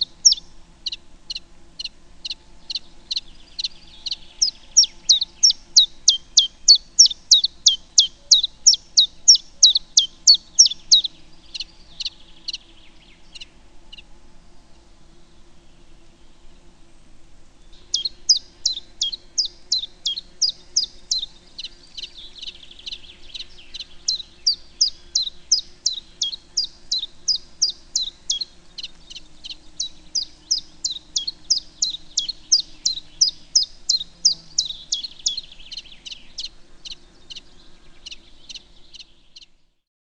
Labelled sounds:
Common Chiffchaff (Phylloscopus collybita)
- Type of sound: song